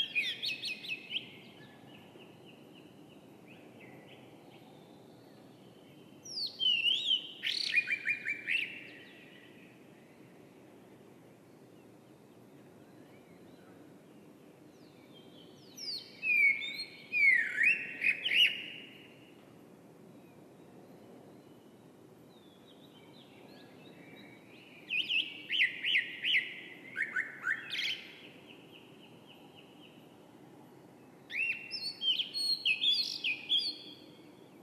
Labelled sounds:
Chinese Blackbird (Turdus mandarinus)